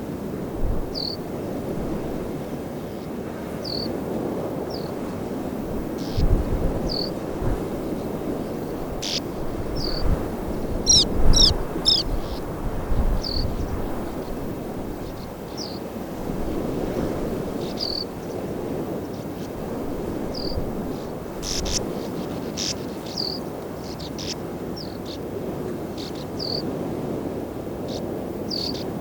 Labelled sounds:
Eurasian Skylark (Alauda arvensis)
- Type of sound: call